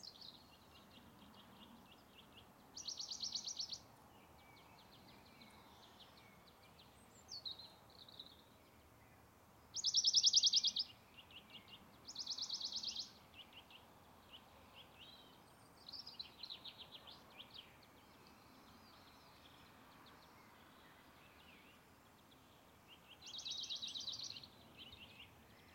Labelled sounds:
Western Bonelli's Warbler (Phylloscopus bonelli)
- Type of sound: song